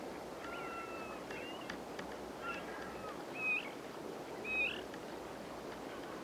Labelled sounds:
Horned Grebe (Podiceps auritus)
- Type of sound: nocturnal flight call
- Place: Ögiy, Ulziit, Arkhangai, Mongolia
- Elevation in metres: 1300
- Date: 2022-09-09 06:00